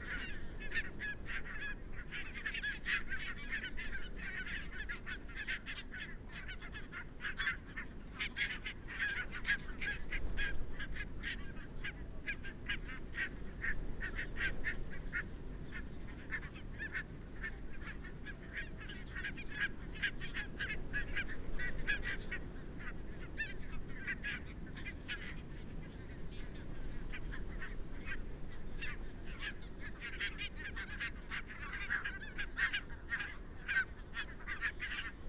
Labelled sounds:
Barnacle Goose (Branta leucopsis)